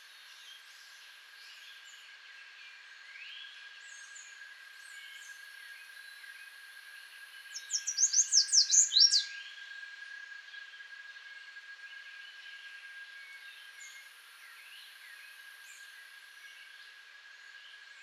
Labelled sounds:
Chestnut-capped Warbler (Basileuterus delattrii)
- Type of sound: song